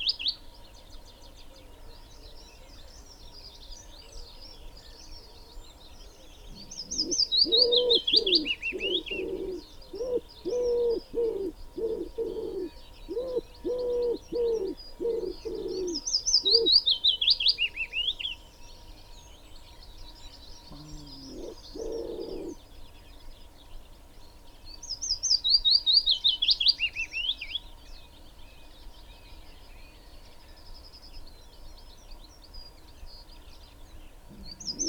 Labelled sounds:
Willow Warbler (Phylloscopus trochilus)
- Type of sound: song